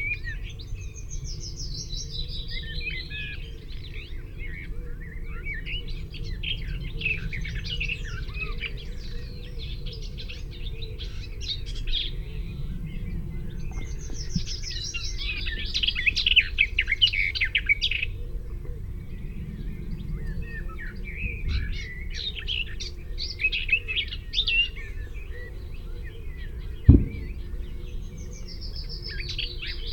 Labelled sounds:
Garden Warbler (Sylvia borin)
- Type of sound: song